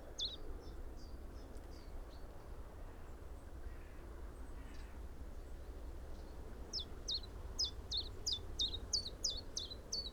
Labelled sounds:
Common Chiffchaff (Phylloscopus collybita)